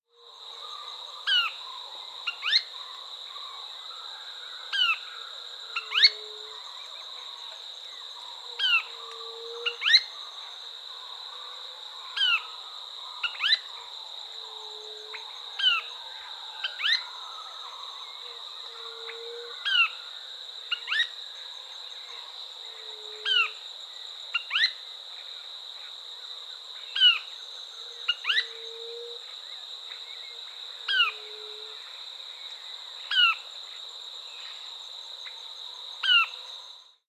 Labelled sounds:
Plain-crowned Spinetail (Synallaxis gujanensis)
- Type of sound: song
- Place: Quebrada Upaquihua, San Martín, Peru
- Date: 2008-01-02 07:45
- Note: ID certainty 100%. (Archiv. tape 525 side A track 18 seq. A)